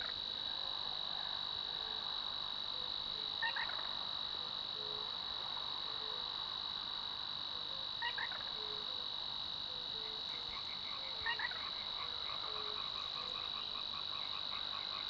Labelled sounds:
Little Crake (Zapornia parva)
- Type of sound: call
- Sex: female
- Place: Wrocław Voivodeship (near Wrocław), Wrocław, Dolnośląskie, Poland
- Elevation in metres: 110
- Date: 2020-06-08 22:30
- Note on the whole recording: The bird vocalized for several dozen minutes from a wet reed